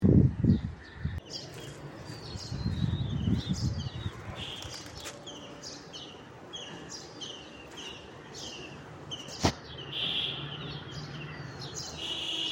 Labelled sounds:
White-throated Kingfisher (Halcyon smyrnensis)
- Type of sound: flight call, song
- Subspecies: perpulchra
- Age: adult
- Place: Kolkata, Kolkata, West Bengal, India
- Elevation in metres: 10
- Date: 2022-03-03 15:09
- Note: A very small pond with concrete banks and some vegetation. Singing and looking for a mate